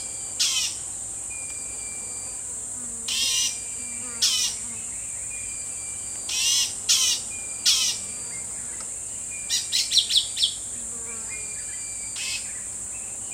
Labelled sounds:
Fork-tailed Drongo (Dicrurus adsimilis)
- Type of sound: song